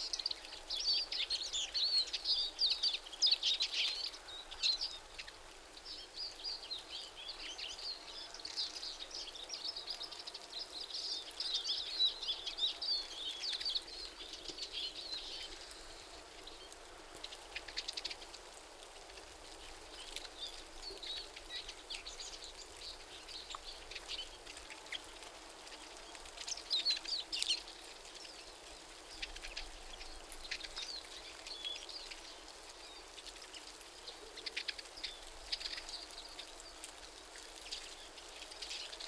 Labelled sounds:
Eurasian Siskin (Spinus spinus)